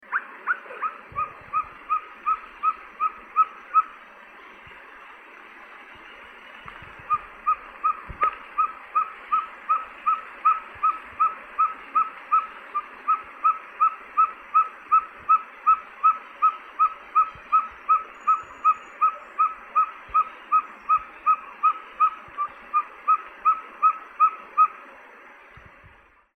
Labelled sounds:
Ferruginous Pygmy Owl (Glaucidium brasilianum)
- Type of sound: song
- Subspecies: ridgwayi
- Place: Bocana de Puriscal, San José, Costa Rica
- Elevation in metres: 650
- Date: 2021-09-17 09:30